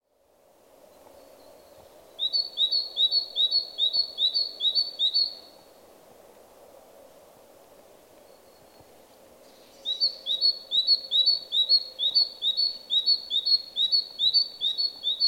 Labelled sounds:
Great Tit (Parus major)
- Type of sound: alarm call, song
- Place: Linlo, Kirkkonummi, Uusimaa, Finland
- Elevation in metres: 10
- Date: 2020-02-14 10:30